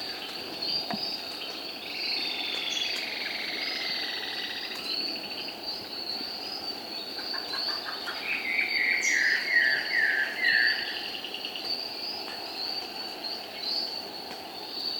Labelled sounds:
Rufous-breasted Leaftosser (Sclerurus scansor)
- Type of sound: song